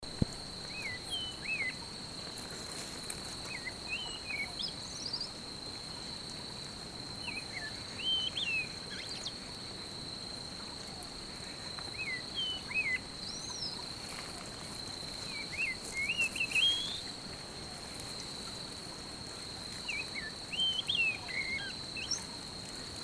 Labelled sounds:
Great Thrush (Turdus fuscater)
- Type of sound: song
- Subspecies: gigas
- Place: Gachalá, Cundinamarca, Colombia
- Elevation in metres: 2100
- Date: 2018-05-05 17:10